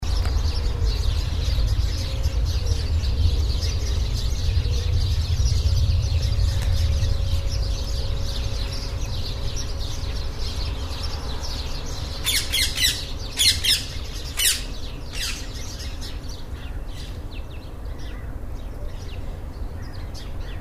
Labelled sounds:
Rose-ringed Parakeet (Psittacula krameri)
- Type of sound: flight call
- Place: Lampertheim, Hessen, Germany
- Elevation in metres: 90
- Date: 2010-02-18 11:45
- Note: Gossip of sparrows, the parakeet comes at 10 sec